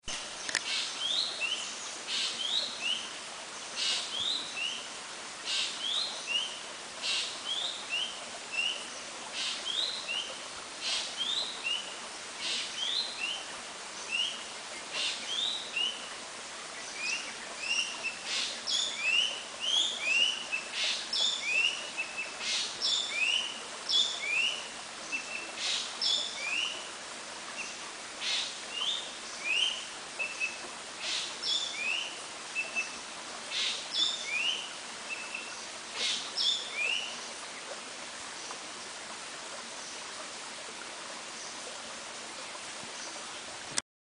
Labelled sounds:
Hair-crested Drongo (Dicrurus hottentottus)
- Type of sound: alarm call
- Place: Yaan Shi, Sichuan Sheng, China
- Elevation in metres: 1300
- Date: 2015-05-26 17:30
- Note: they were facing unexpected guests